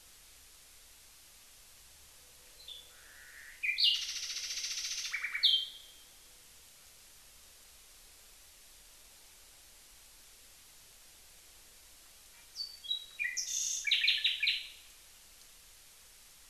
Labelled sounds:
Common Nightingale (Luscinia megarhynchos)
- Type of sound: song